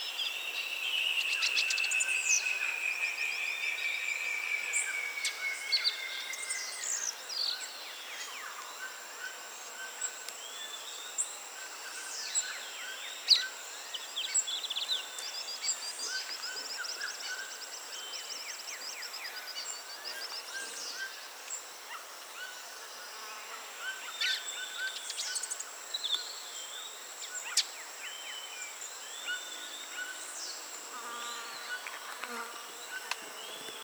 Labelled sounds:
Lined Seedeater (Sporophila lineola)
- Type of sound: song